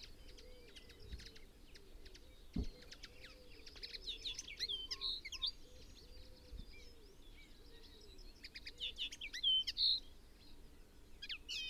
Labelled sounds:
Common Linnet (Linaria cannabina)
- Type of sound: song